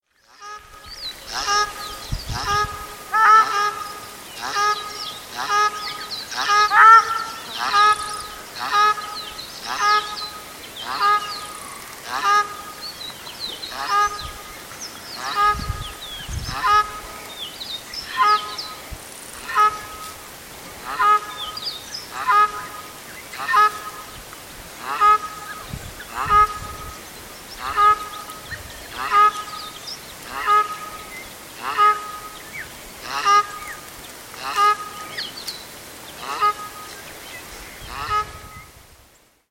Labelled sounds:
South African Shelduck (Tadorna cana)
- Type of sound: call
- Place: Shaw Park, Bathurst District, Eastern Cape, South Africa
- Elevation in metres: 70
- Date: 2019-02-23 09:40